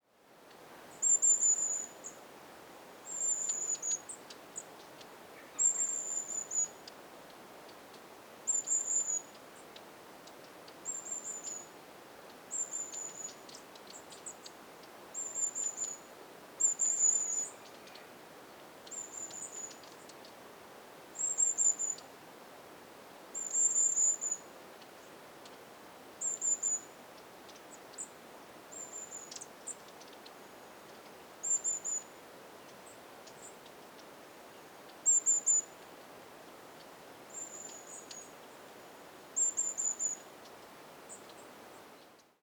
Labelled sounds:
Long-tailed Tit (Aegithalos caudatus)
- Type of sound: call, flight call
- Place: Sääre, Torgu vald, Saaremaa, Estonia
- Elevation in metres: 10
- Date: 2023-10-23 09:00